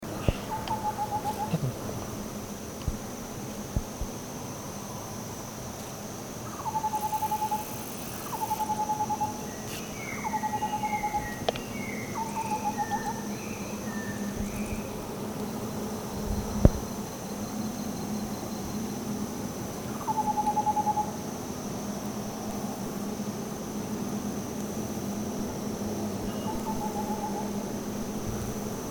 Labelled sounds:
Indian Scimitar Babbler (Pomatorhinus horsfieldii)
- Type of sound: song
- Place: Munnar, Kerala, India
- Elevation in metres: 1500
- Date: 2010-01-14